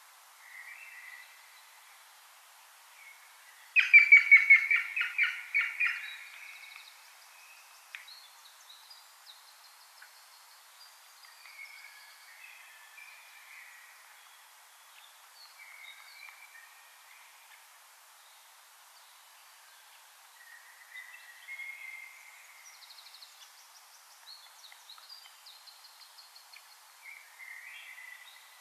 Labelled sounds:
Grey-headed Woodpecker (Picus canus)